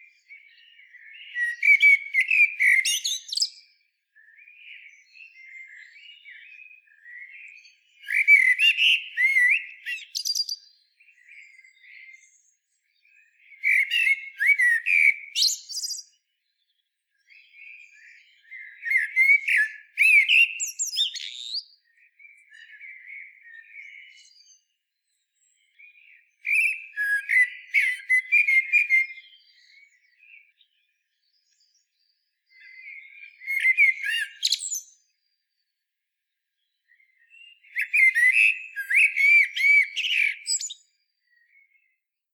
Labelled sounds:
Common Blackbird (Turdus merula)
- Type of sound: song